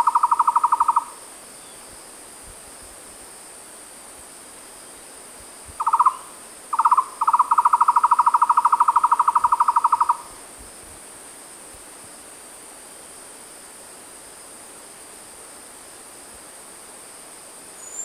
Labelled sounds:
Flame-fronted Barbet (Psilopogon armillaris)
- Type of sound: song